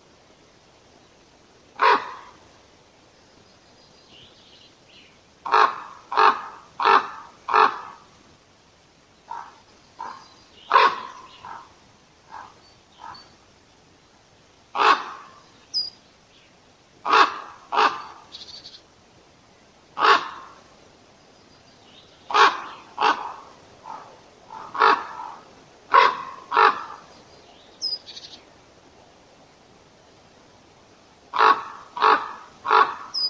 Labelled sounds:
Northern Raven (Corvus corax)
- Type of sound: call